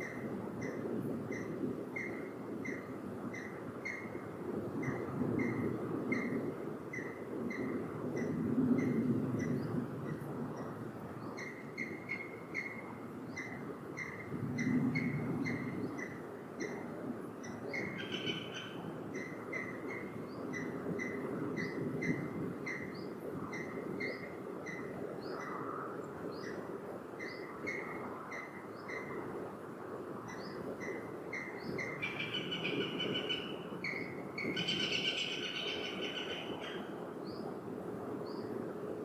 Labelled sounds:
Grey-headed Woodpecker (Picus canus)